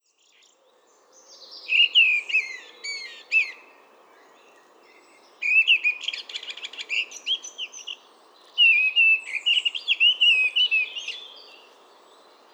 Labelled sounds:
Mistle Thrush (Turdus viscivorus)
- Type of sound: song
- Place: Arrondissement de Vannes (near Monteneuf), Morbihan, Bretagne, menhirs de Monteneuf, France
- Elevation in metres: 140
- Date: 2022-04-23 19:26